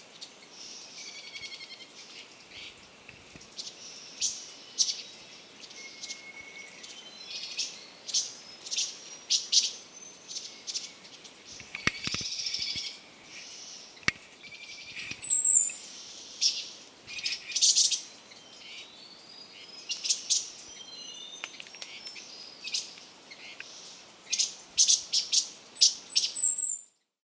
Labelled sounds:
Yunnan Fulvetta (Alcippe fratercula)
- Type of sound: alarm call